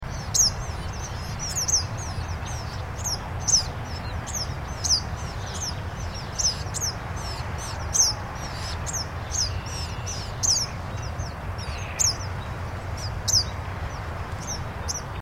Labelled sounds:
Eastern Kingbird (Tyrannus tyrannus)
- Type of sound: begging call
- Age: juvenile
- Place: Huntingdon Valley, PA, United States
- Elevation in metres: 50
- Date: 2009-07-05